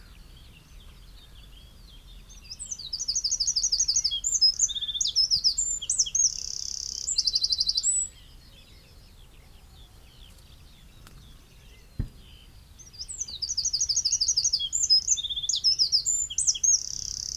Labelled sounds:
Eurasian Wren (Troglodytes troglodytes)
- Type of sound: song
- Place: Ryedale District (near West Lutton), North Yorkshire, England, United Kingdom
- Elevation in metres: 100
- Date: 2017-06-13 06:05